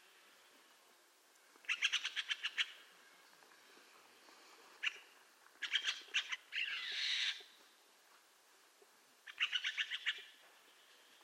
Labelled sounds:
Steller's Jay (Cyanocitta stelleri)
- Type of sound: call